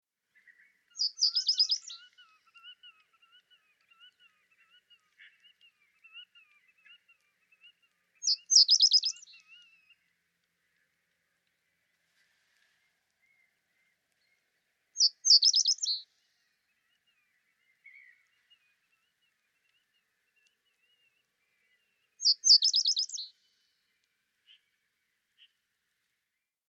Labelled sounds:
Common Reed Bunting (Emberiza schoeniclus)
- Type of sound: song
- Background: Kokmeeuw)
- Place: Smientenplas, Kallo, Oost-Vlaanderen, Belgium
- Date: 2007-04-08 10:10